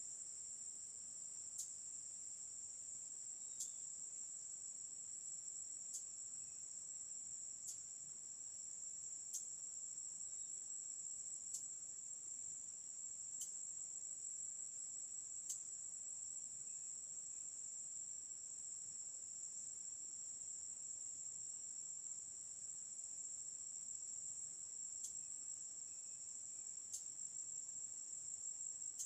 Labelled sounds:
Orange-billed Sparrow (Arremon aurantiirostris)
- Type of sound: call